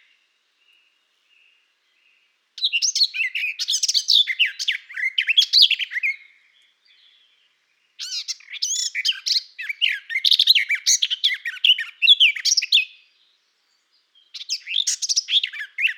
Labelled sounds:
Garden Warbler (Sylvia borin)
- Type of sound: song